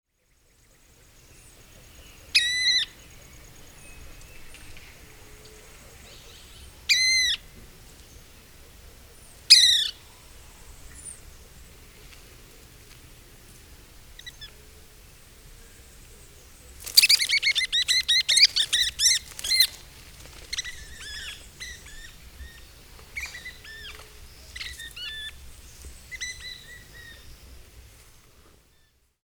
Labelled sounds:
Narrow-billed Woodcreeper (Lepidocolaptes angustirostris)
- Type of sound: alarm call, call
- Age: adult
- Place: Queimados, Rio de Janeiro, Brazil
- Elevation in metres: 60
- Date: 2020-08-23 11:41
- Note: 3 indivíduos interagindo de maneira aparentemente agressiva